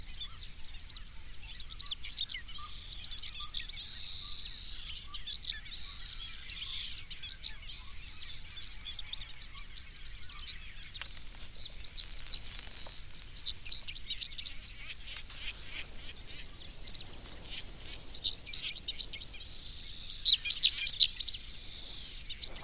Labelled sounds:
Correndera Pipit (Anthus correndera)
- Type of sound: song
- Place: Mostardas area, Rio Grande do Sul, Brazil
- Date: 2005-08-03 07:00
- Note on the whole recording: ID certainty 100%. (Archiv. tape 379 side B track 13 seq. B)